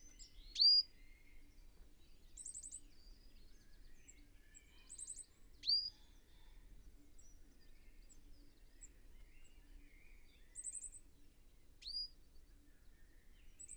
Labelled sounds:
Coal Tit (Periparus ater)
- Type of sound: call